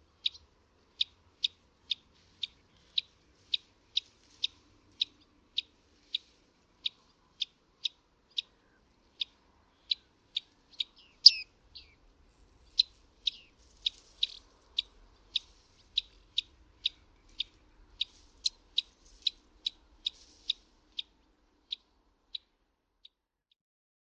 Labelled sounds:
Bearded Reedling (Panurus biarmicus)
- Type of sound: call